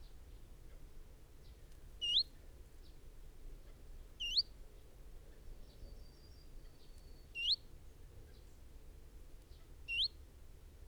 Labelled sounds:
Willow Warbler (Phylloscopus trochilus)
- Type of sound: call